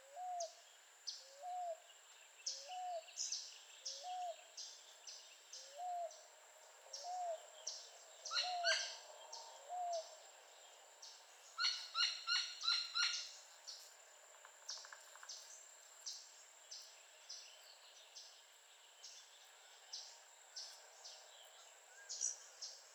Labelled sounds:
Common Ground Dove (Columbina passerina)
- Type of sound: song